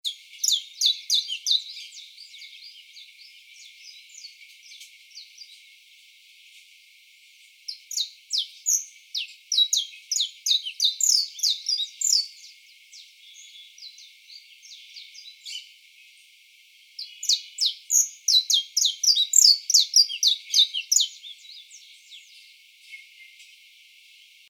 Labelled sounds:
Saffron Finch (Sicalis flaveola)
- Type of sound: song
- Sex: male
- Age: adult
- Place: Fusagasugá, Cundinamarca, Barrio Manila, Colombia
- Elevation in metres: 1699
- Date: 2018-07-09 10:55
- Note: Decreased noise. Slight audio amplification. He sang at 5 m in the canopy of a Solanaceae tree